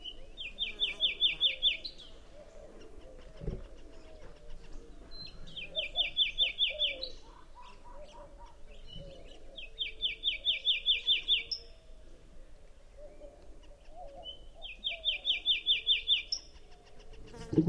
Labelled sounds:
Golden Vireo (Vireo hypochryseus)
- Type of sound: song
- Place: canyon del sabino Santa María Tecomavaca, Santa María Tecomavaca, Oaxaca, Mexico
- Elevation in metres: 650
- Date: 2016-05-22 07:00